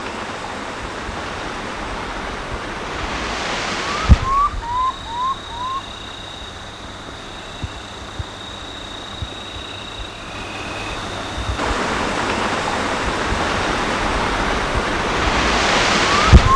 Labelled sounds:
Rufous-bellied Nighthawk (Lurocalis rufiventris)
- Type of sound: call
- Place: Paucartambo, Manu Road (c. 2500 m asl), Peru
- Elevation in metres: 2500
- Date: 2001-10-20 19:20
- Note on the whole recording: Response to playback. Bird approached on playback. Recording (but not sound of interest) edited. series of four bursts of calling. Habitat: Scrub. Ref: CR02A112